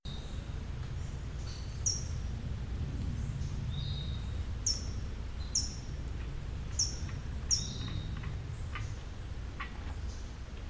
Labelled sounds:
Black-headed Tody-Flycatcher (Todirostrum nigriceps)
- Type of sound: song
- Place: San Francisco Nature Reserve, Torti, Panama
- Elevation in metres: 320
- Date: 2018-03-21 10:05
- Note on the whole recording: Singing and foraging overhead. Three recordings of the same bird taken within 3 minutes are joined here